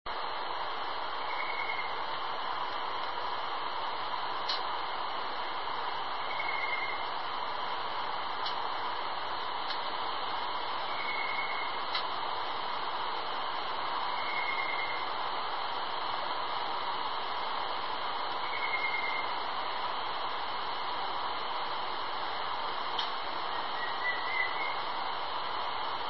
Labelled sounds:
Speckle-breasted Antpitta (Cryptopezus nattereri)
- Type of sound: call
- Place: Araucarias National Park, Passos Maia, Santa Catarina, Brazil
- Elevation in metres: 890
- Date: 2006-04-05 11:00
- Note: one song at end